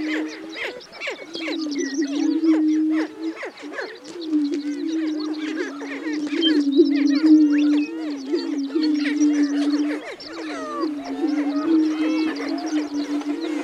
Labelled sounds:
Greater Prairie Chicken (Tympanuchus cupido)
- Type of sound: call